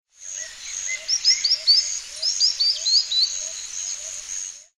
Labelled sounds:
Tropical Gnatcatcher (Polioptila plumbea)
- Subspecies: atricapilla